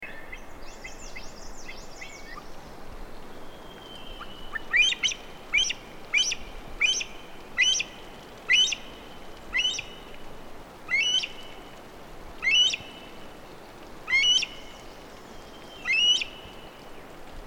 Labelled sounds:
Himalayan Monal (Lophophorus impejanus)
- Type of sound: call, song
- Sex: male
- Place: Bhulkan, Chamoli, Uttarakhand, India
- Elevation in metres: 2900
- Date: 2015-04-30 09:30